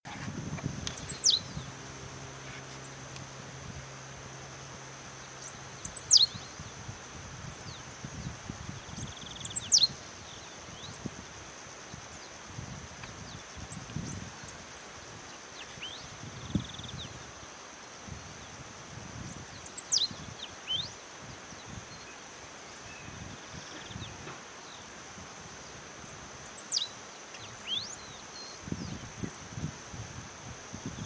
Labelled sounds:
Pampa Finch (Embernagra platensis)
- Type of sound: call
- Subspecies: olivascens
- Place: Doctor Manuel Belgrano, Jujuy, Argentina
- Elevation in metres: 1400
- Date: 2015-03-20 16:30